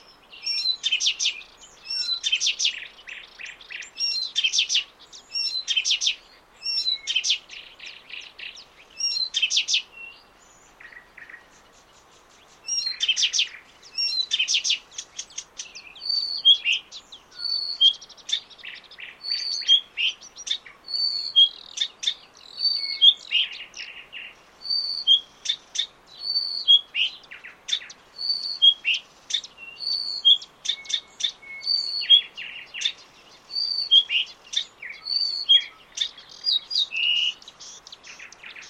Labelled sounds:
Blyth's Reed Warbler (Acrocephalus dumetorum)
- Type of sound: song